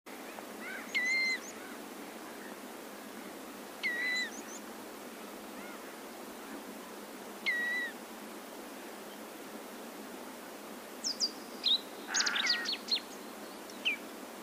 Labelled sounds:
Common Redshank (Tringa totanus)
- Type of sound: call, flight call
- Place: brazo del este, sevilla, andalucía, Spain
- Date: 2015-03-20
- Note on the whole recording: Rice plantations mixed with aerials and natural vegetation. Una zona donde se planta arroz mezclada con canales inundados con algo de vegetación natural y zonas valdías